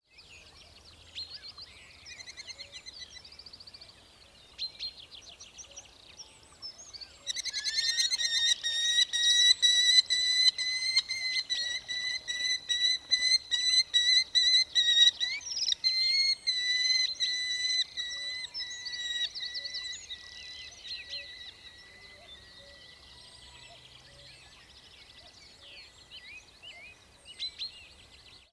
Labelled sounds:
Merlin (Falco columbarius)
- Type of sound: call
- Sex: female, male
- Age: adult
- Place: Great Britain (near Kielder), Northumberland, England, United Kingdom
- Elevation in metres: 200
- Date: 1994-06-26 06:00
- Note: Aerial food pass: male calls L with food; female calls R; food pass; female flies back to nest. Under licence